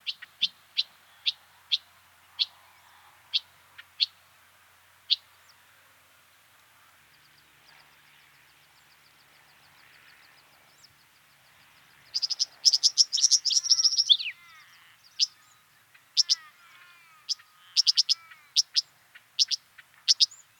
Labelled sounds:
Tawny Grassbird (Cincloramphus timoriensis)
- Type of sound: call, flight call, song
- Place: Kurnell, New South Wales, Australia
- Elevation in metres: 0
- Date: 2017-08-26 09:30
- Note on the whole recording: Two birds giving two different calls. Occasional flight call